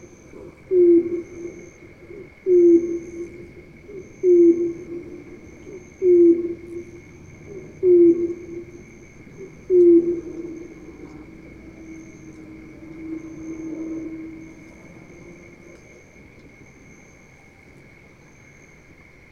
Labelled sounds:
Japanese Night Heron (Gorsachius goisagi)
- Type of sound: song